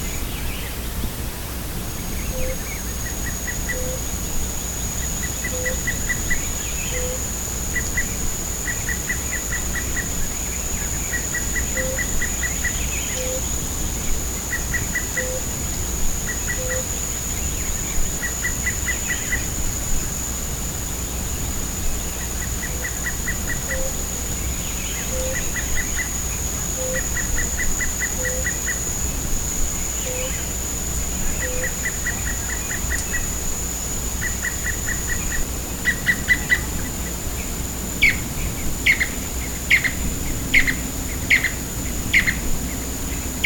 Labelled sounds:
Northern White-fringed Antwren (Formicivora intermedia)